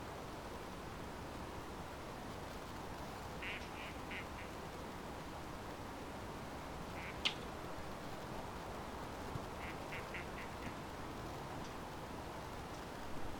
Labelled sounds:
Mallard (Anas platyrhynchos)
- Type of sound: nocturnal flight call
- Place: Great Britain (near London), Greater London, England, United Kingdom
- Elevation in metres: 70
- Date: 2020-10-04 00:30